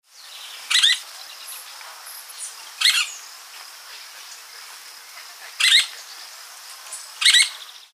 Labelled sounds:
Yellow-fronted Woodpecker (Melanerpes flavifrons)
- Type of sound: song
- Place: PN Itatiaia-Hotel Simon, Rio de Janeiro, Brazil